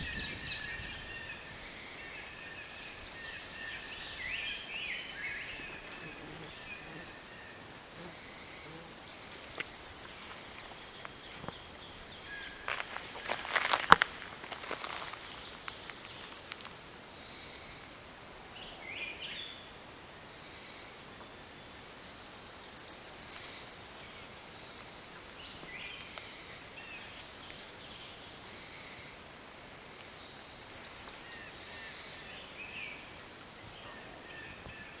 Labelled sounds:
Nashville Warbler (Leiothlypis ruficapilla)
- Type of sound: song
- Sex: male
- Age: adult
- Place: Three Lakes, Oneida County, Wisconsin, United States
- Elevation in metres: 500
- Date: 2022-05-17 07:05
- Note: Bird singing from mixed woodland and bog